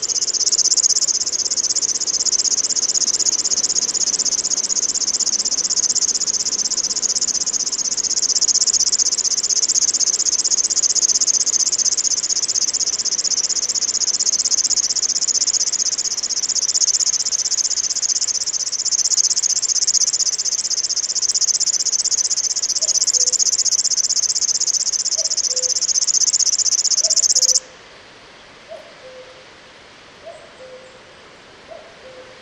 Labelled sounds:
River Warbler (Locustella fluviatilis)
- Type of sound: song